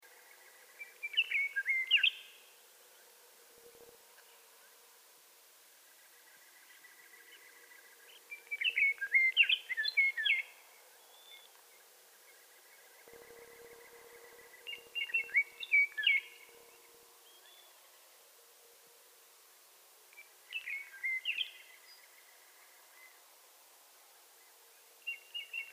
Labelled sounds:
Scott's Oriole (Icterus parisorum)
- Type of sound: call, song
- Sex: male
- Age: adult
- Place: W of San Matias, Baja California, Mexico
- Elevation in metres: 900
- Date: 2021-05-20 05:55
- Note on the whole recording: adult male; interval shortened at 0:51, 5:01, 5:35 (calls)